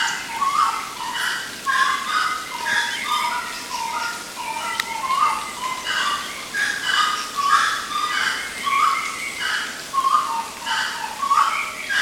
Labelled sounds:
Grey-cowled Wood Rail (Aramides cajaneus)
- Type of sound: canto